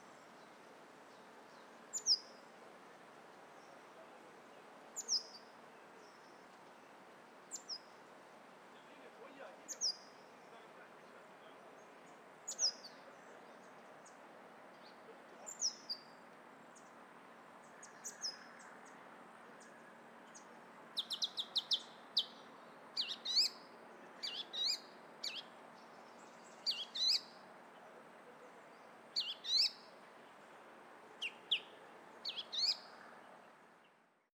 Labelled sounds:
Bronzy Sunbird (Nectarinia kilimensis)
- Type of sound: call